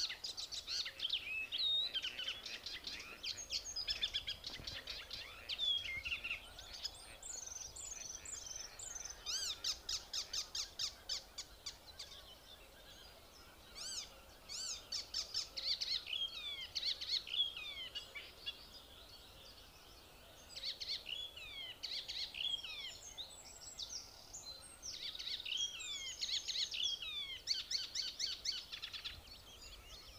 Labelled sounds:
Icterine Warbler (Hippolais icterina)
- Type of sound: song